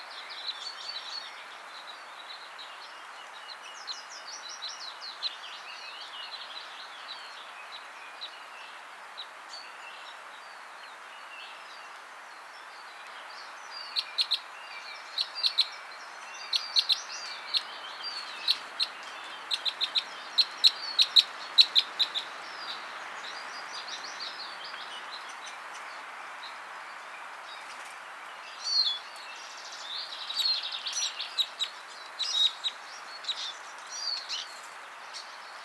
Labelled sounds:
Red Crossbill (Loxia curvirostra)
- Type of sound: flight call